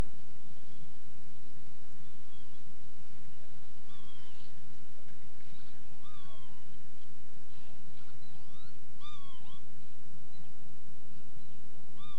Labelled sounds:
Northern Lapwing (Vanellus vanellus)
- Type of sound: wingbeats
- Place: Tacumshane, Wexford, County Wexford, Ireland
- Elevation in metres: 0
- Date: 2022-05-29 02:00